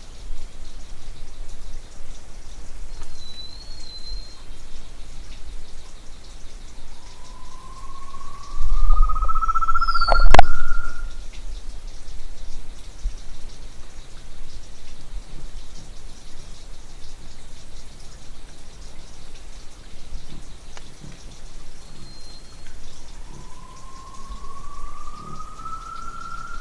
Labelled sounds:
Rufous-tailed Antthrush (Chamaeza ruficauda)
- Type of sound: song